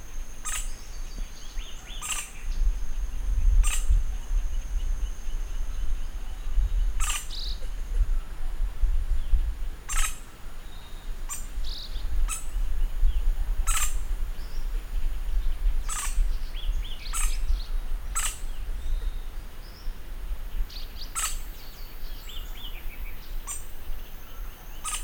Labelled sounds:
Crimson-crested Woodpecker (Campephilus melanoleucos)
- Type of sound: song